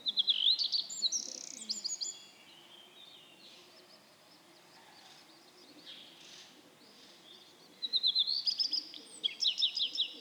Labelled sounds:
Common Redstart (Phoenicurus phoenicurus)